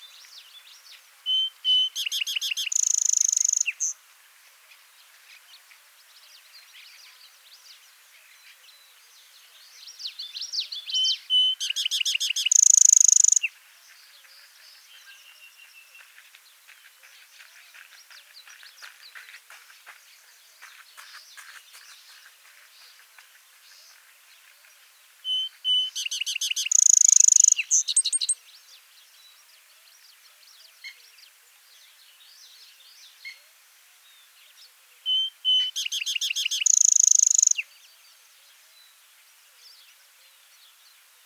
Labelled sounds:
Song Sparrow (Melospiza melodia)
- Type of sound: song
- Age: adult
- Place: Tláhuac (near Ciudad de México), Ciudad de México, Mexico
- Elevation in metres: 2200
- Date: 2020-07-12 07:30